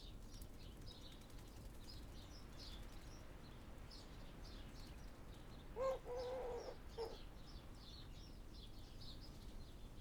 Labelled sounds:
Eurasian Collared Dove (Streptopelia decaocto)